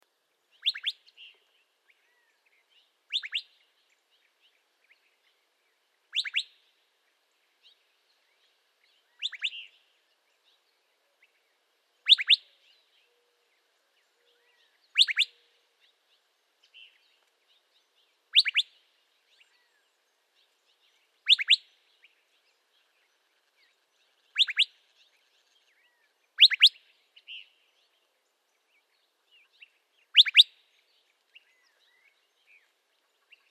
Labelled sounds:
Curve-billed Thrasher (Toxostoma curvirostre)
- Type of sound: call
- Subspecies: celsum
- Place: Portal, Arizona, United States
- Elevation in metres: 1400
- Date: 2020-06-29 05:05
- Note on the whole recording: two meters up in a dead Arizona Walnut, a semi-exposed perch, a few tick notes (after 1:20) before it flew to a different dead Arizona Walnut; interval shortened at 1:40 to remove a partial annotation